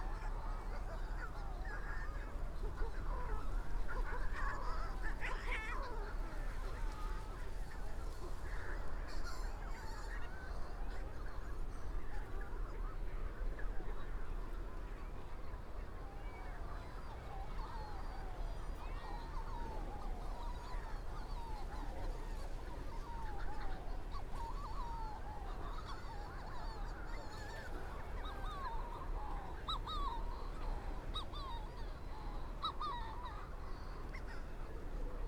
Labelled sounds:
Manx Shearwater (Puffinus puffinus)
- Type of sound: call